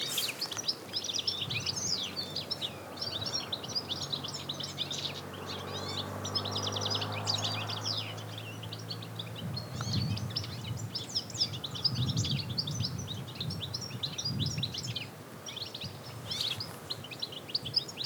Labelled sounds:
European Goldfinch (Carduelis carduelis)
- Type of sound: song
- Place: Conceição de Tavira, Tavira, Faro, Portugal
- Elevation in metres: 90
- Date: 2019-03-02 14:20